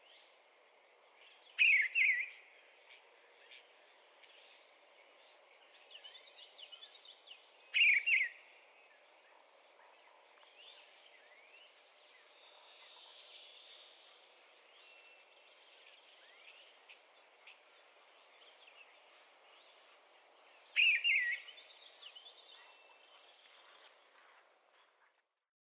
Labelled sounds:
Eastern Bluebird (Sialia sialis)
- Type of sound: song